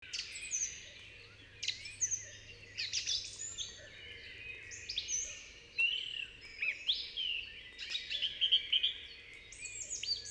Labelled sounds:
Song Thrush (Turdus philomelos)
- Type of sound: song
- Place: Faucogney-et-la-Mer, Haute-Saône, Franche-Comté, France
- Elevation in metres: 500
- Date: 2013-05-16 05:30